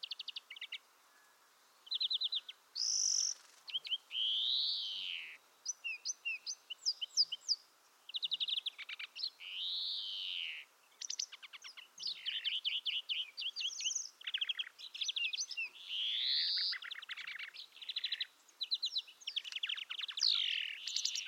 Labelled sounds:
European Greenfinch (Chloris chloris)